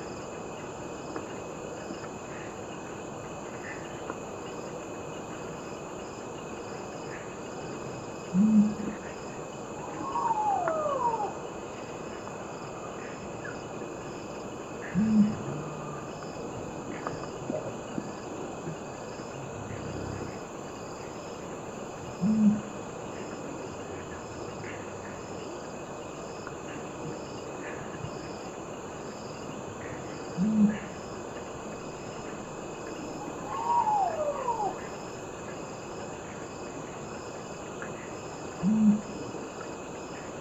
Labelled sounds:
Pel's Fishing Owl (Scotopelia peli)
- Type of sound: song